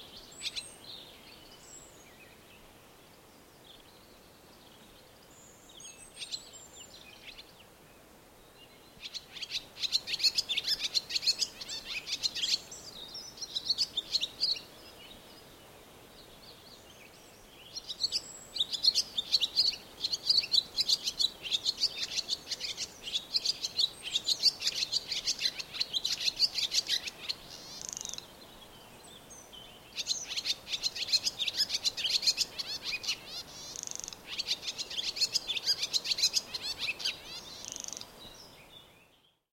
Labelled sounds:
Barn Swallow (Hirundo rustica)
- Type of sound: song